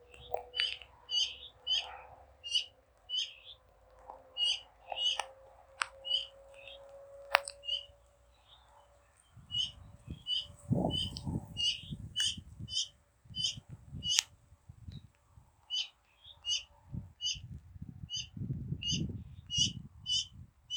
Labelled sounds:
Eurasian Magpie (Pica pica)
- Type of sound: call
- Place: Neu-Ulm (near Senden), Schwaben, Bayern, Germany
- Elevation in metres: 500
- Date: 2020-04-28 11:53
- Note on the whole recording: recorded with my smartphone; modified by noise reduction and amplified, therefore quite distorted; a section in the middle with loud noise was removed. Bird sat in brushwood near a lake, close to the ground